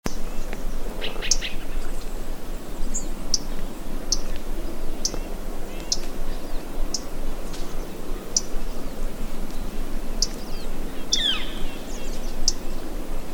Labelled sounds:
MacGillivray's Warbler (Geothlypis tolmiei)
- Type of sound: call
- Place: Rocky Point Bird Observatory, Metchosin, Vancouver Island, BC, Canada
- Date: 2012-09-01 07:25